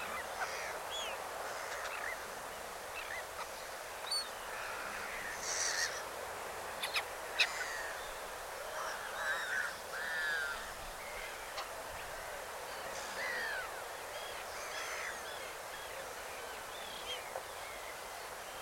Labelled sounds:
Black-headed Gull (Chroicocephalus ridibundus)